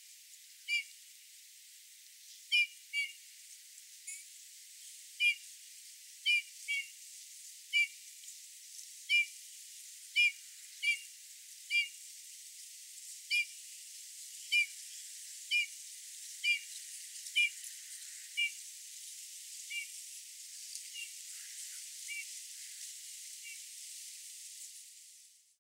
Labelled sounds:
Eurasian Bullfinch (Pyrrhula pyrrhula)
- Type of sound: call